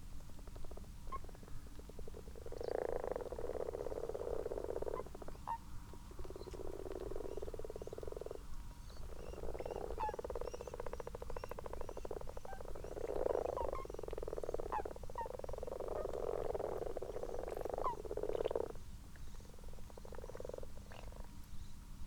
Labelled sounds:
Common Frog (Rana temporaria)
- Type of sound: advertisement call